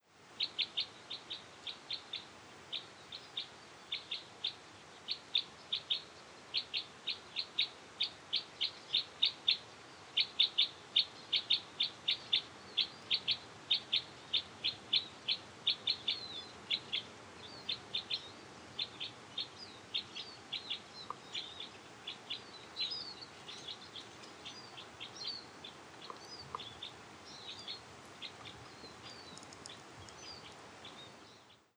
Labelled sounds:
Red Crossbill (Loxia curvirostra)
- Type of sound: flight call, song
- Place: Degersjön, Umeå Municipality, Västerbottens län, Sweden
- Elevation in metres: 50
- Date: 2022-03-31 08:00